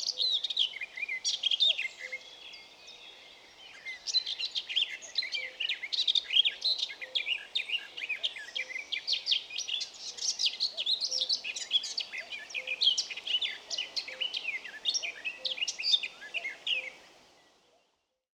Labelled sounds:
Garden Warbler (Sylvia borin)
- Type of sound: song